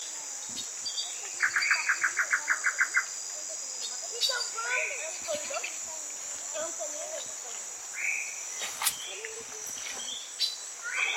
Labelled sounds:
Northern Slaty Antshrike (Thamnophilus punctatus)
- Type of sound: alarm call
- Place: Roura, Beauséjour, French Guiana
- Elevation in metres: 110
- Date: 2019-05-05 11:00
- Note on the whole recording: Duo